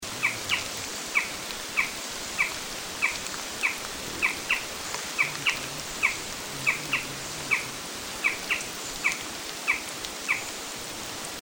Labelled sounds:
Long-tailed Tapaculo (Scytalopus micropterus)
- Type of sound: call, song
- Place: Planada de las Diglossas, Colombia
- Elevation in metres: 2000
- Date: 2021-01-08 14:30